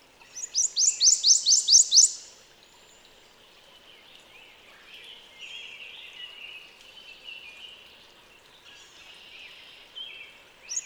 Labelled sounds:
Prothonotary Warbler (Protonotaria citrea)